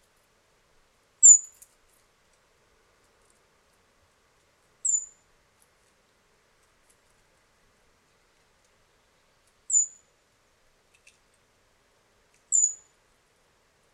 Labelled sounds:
Eurasian Treecreeper (Certhia familiaris)
- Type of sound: call